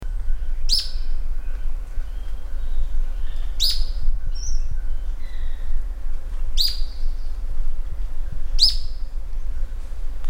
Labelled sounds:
Lesser Woodcreeper (Xiphorhynchus fuscus)
- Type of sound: call
- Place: Rebio Tinguá, Nova Iguaçu, RJ, Brazil
- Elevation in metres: 1250
- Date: 2019-12-28 10:30
- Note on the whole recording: There were two individuals. spontaneous calls